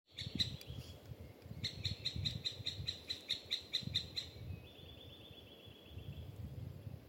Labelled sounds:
Middle Spotted Woodpecker (Dendrocoptes medius)
- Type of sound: alarm call
- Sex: male
- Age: adult
- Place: Sila National Park, Province of Cosenza, Calabria, Italy
- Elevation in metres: 1600
- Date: 2024-03-26 16:36
- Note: sito a - arn-cdb.pns-r567